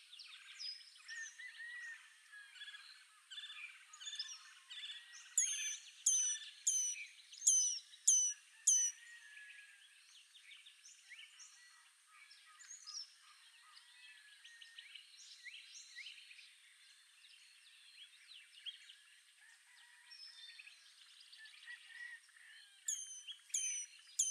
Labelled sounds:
Violet-crowned Hummingbird (Leucolia violiceps)
- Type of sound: song